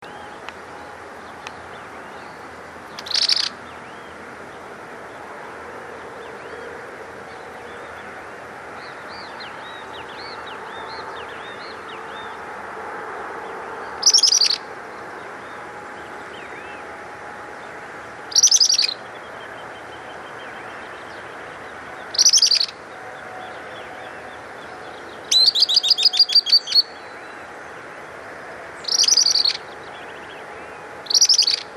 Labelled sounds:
Southern Beardless Tyrannulet (Camptostoma obsoletum)
- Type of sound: call, song
- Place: Içara, Içara, Santa Catarina, Brazil
- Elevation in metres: 50
- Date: 2011-09-02 08:00